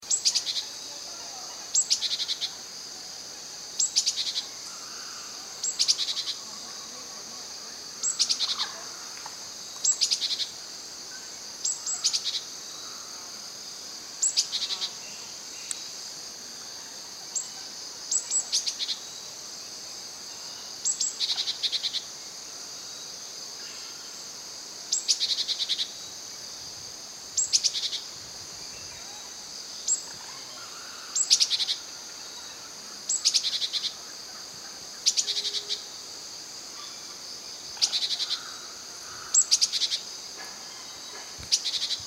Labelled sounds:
Cinereous Tit (Parus cinereus)
- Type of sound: call
- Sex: female
- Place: Renuka Ji, Sirmaur, Himachal Pradesh, India
- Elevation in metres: 700
- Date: 2016-10-22 16:00